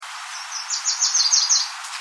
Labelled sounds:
Slate-throated Whitestart (Myioborus miniatus)
- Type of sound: song
- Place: Cotapata, down in the valley, La Paz, Bolivia
- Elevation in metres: 1800
- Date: 1997-09-12
- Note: At 1850 m